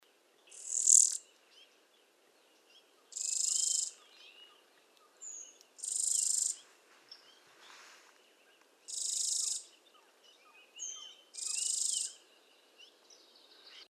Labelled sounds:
Crescent-chested Warbler (Oreothlypis superciliosa)
- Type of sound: song
- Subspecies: sodalis
- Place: Mesa El Campanero, Yécora, Sonora, Mexico
- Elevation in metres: 2100
- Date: 2018-05-17 05:47